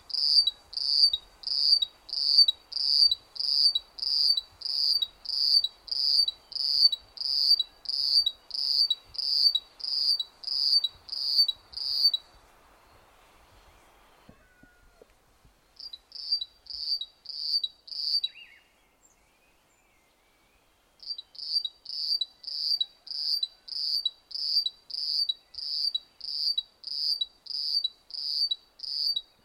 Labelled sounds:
Russet Bush Warbler (Locustella mandelli)
- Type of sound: song